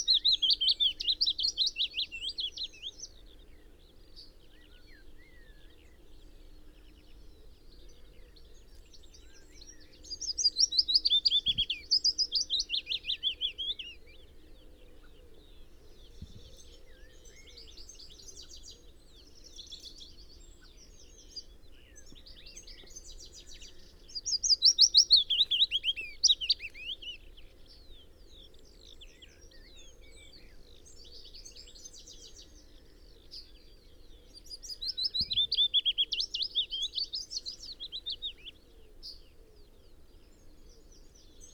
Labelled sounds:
Willow Warbler (Phylloscopus trochilus)
- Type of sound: song